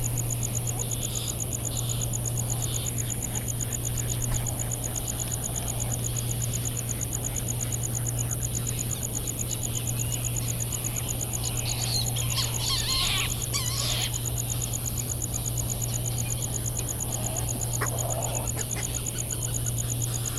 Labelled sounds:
Bonin Petrel (Pterodroma hypoleuca)